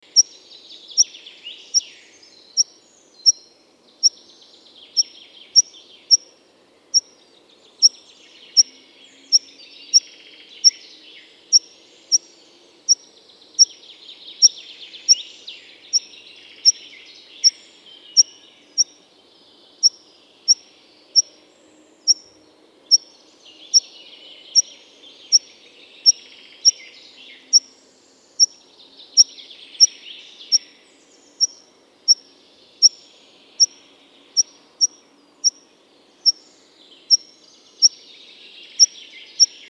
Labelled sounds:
Tree Pipit (Anthus trivialis)
- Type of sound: call
- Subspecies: trivialis
- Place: Forêt Domaniale de Rambouillet (near Saint-Léger-en-Yvelines), Yvelines, Île-de-France, France
- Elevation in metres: 180
- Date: 2013-06-25 06:00
- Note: An adult, 20 meter from me. Territorial call, generally uttered not far from nest